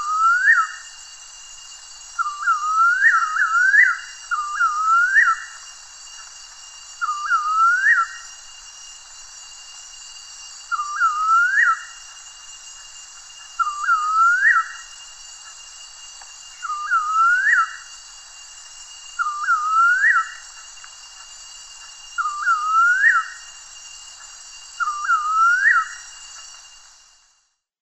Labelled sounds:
Silky-tailed Nightjar (Antrostomus sericocaudatus)
- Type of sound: song